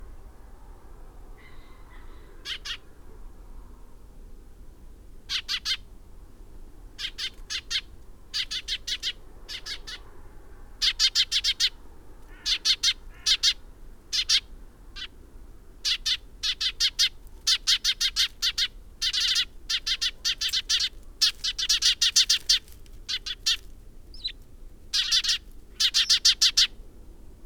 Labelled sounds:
Eurasian Tree Sparrow (Passer montanus)
- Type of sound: call
- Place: Ryedale District (near West Lutton), North Yorkshire, England, United Kingdom
- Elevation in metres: 100
- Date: 2014-02-26 07:38